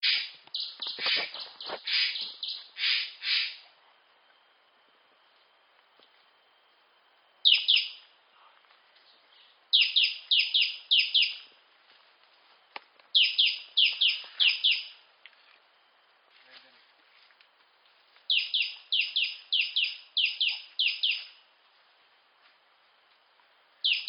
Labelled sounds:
Beautiful Jay (Cyanolyca pulchra)
- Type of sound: aberrant, song
- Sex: male
- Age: adult
- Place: Reserva de la Sociedad civil Karagavi, Colombia
- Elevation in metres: 1900
- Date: 2021-04-01 03:30